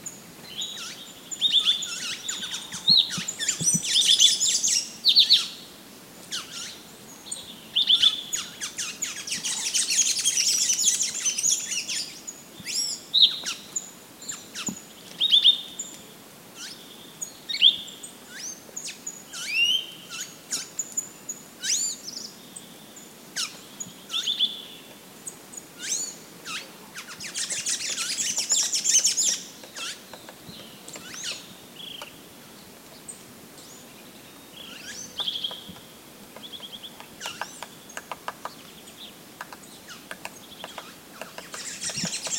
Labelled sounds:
Blue-grey Tanager (Thraupis episcopus)